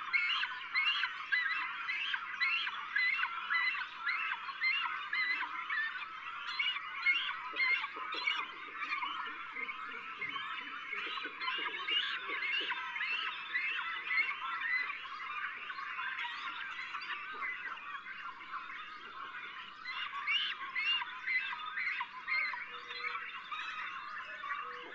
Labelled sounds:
Great Cormorant (Phalacrocorax carbo)